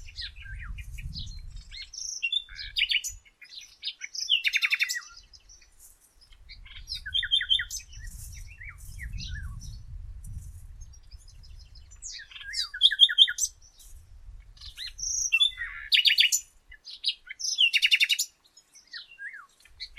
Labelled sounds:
Common Nightingale (Luscinia megarhynchos)
- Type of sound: song